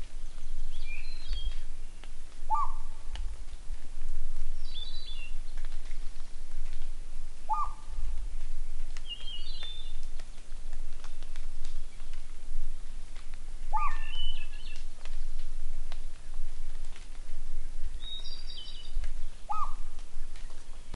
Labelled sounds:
Blue-throated Motmot (Aspatha gularis)
- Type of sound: song